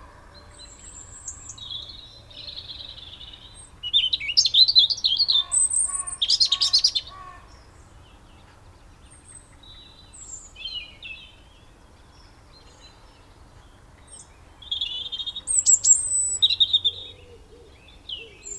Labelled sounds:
European Robin (Erithacus rubecula)
- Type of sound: song